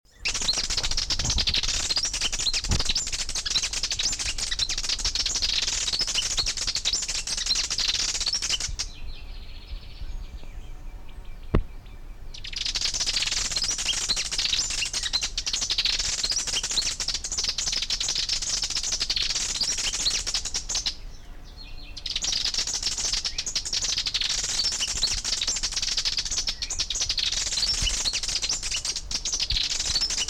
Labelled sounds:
Superciliaried Hemispingus (Thlypopsis superciliaris)